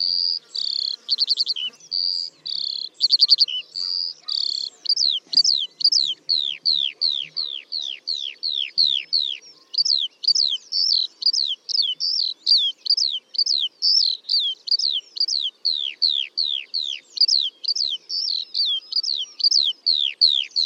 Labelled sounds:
Eurasian Skylark (Alauda arvensis)
- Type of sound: song